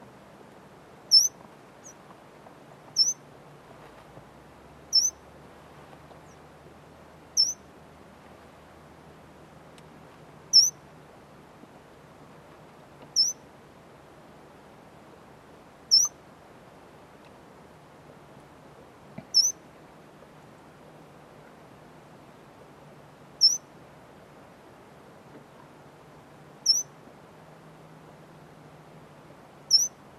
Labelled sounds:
Malachite Sunbird (Nectarinia famosa)
- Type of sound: call
- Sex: male
- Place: Port Alfred, Western District, Eastern Cape, South Africa
- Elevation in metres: 260
- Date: 2019-04-13 11:30
- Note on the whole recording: Young male in eclipse plumage calling from a tree near some flowering Leonotis leonoris flowers on an autumn morning